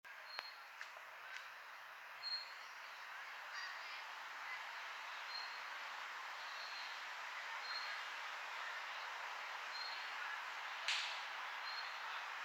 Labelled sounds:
Common Chiffchaff (Phylloscopus collybita)
- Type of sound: call
- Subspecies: tristis
- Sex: male
- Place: Gamla kyrkogården, Malmö, Malmö Municipality, Skåne län, Sweden
- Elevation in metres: 5
- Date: 2020-06-08 14:00
- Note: Possible tristis. Low and high frequencies were reduced/filtered because of noise from traffic and wind. The same individual in XC567256, XC567257, XC567004, XC567005, XC567006